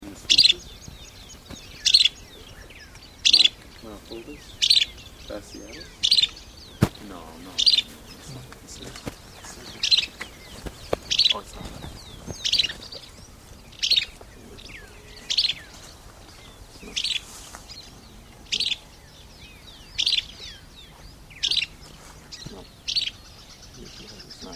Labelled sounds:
Tawny-crowned Pygmy Tyrant (Euscarthmus meloryphus)
- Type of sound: song
- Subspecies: meloryphus
- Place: Boa Nova, BA - dry forest, Brazil
- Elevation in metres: 650
- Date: 2014-01-16 09:00